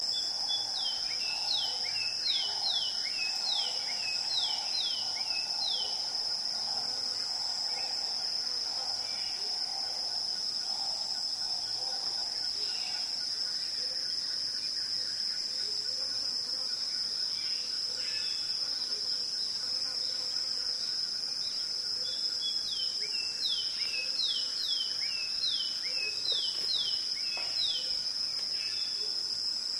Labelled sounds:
Chestnut-breasted Nigrita (Nigrita bicolor)
- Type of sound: song
- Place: Parc National du Banco, Ivory Coast
- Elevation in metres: 30
- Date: 2016-11-19 10:15
- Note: ID uncertain. Phrase sung at regular interval, for several minutes